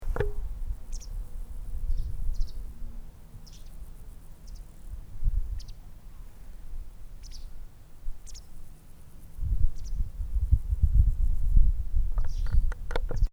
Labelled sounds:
White Wagtail (Motacilla alba)
- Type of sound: flight call
- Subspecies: yarrellii
- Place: Great Britain (near Normanton), Rutland, England, United Kingdom
- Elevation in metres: 80
- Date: 2019-08-03 10:30
- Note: Flight calls from birds along shore of reservoir